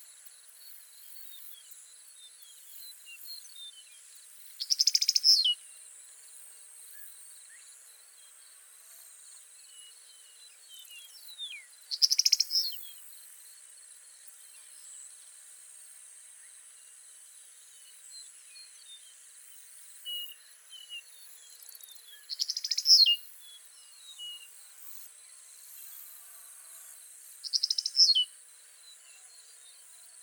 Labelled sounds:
Eastern Meadowlark (Sturnella magna)